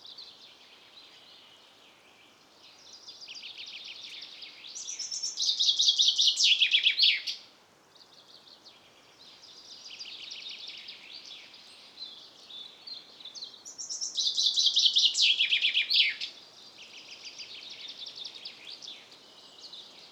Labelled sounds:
Common Chaffinch (Fringilla coelebs)